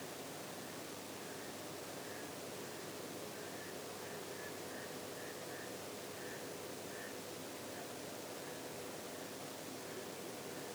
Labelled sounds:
Mallard (Anas platyrhynchos)
- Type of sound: nocturnal flight call